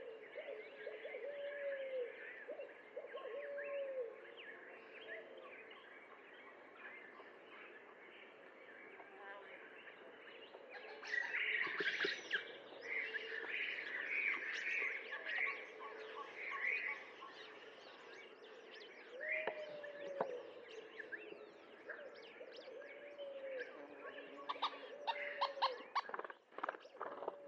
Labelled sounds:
Red-billed Pigeon (Patagioenas flavirostris)
- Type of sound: song